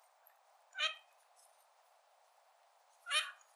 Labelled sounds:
Eurasian Teal (Anas crecca)
- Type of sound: call
- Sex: female
- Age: adult
- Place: Dahme-Spreewald (near Heidesee), Brandenburg, Germany
- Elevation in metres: 40
- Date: 2023-11-17 08:59